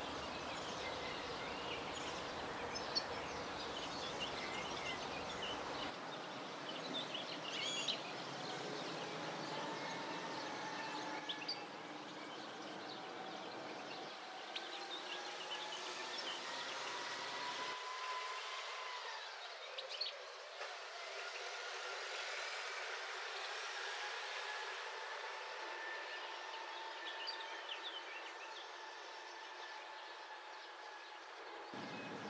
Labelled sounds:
European Goldfinch (Carduelis carduelis)